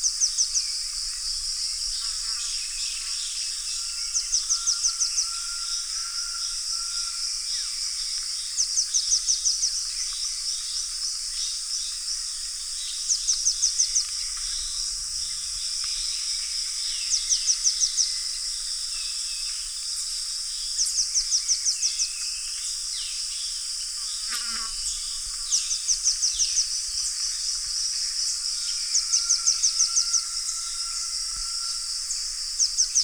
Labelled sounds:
Inambari Gnatcatcher (Polioptila attenboroughi)